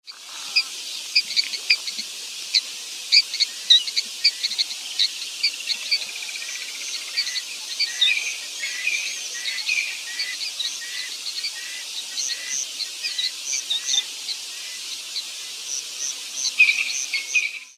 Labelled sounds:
Quailfinch (Ortygospiza atricollis)
- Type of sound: flight call
- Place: Bushwillow Estate, Vaalkop Dam Nature Reserve, near Beestekraal, North West, South Africa
- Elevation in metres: 1000
- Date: 2015-12-24 17:30
- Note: A small party taking off from sparse grassland alongside a dam. Rather soft, with some filtering